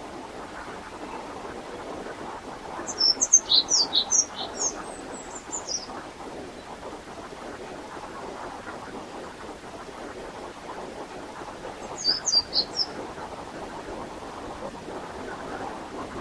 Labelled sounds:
Semicollared Flycatcher (Ficedula semitorquata)